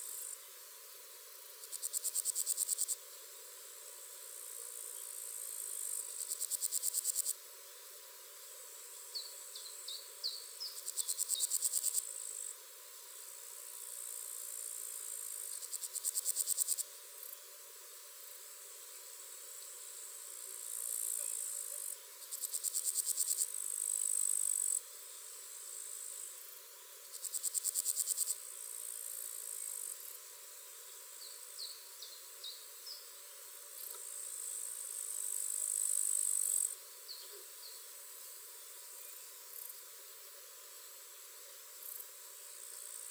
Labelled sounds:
Common Chiffchaff (Phylloscopus collybita)
- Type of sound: song